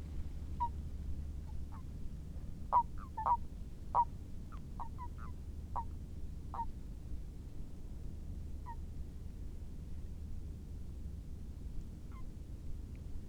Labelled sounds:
Common Toad (Bufo bufo)
- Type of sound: advertisement call